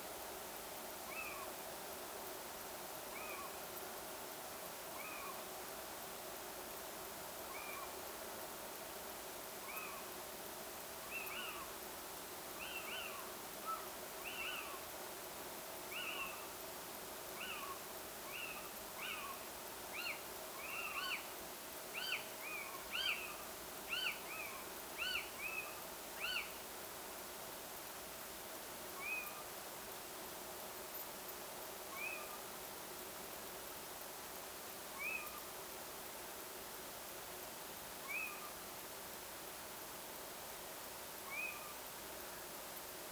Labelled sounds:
Little Owl (Athene noctua)